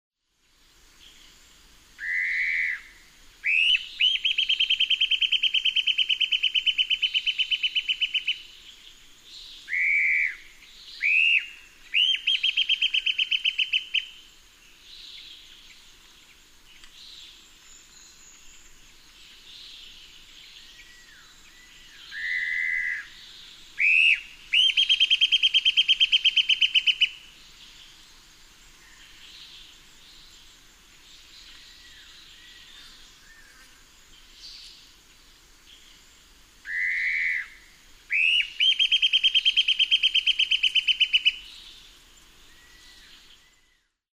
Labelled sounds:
White-breasted Mesite (Mesitornis variegatus)
- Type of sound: song
- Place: Ankarafantsika NP, Mahajanga, Madagascar
- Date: 2012-10-11 08:00